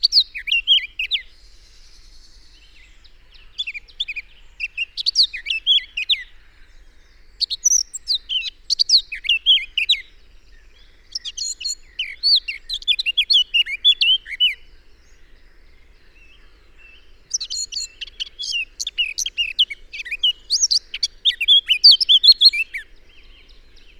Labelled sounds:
Eurasian Blackcap (Sylvia atricapilla)
- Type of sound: song